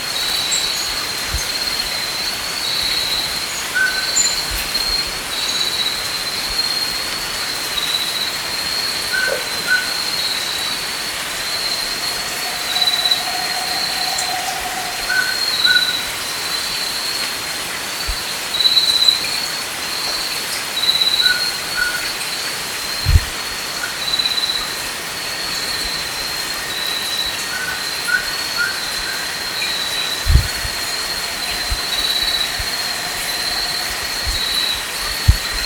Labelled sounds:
Middle American Screech Owl (Megascops guatemalae)
- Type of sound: song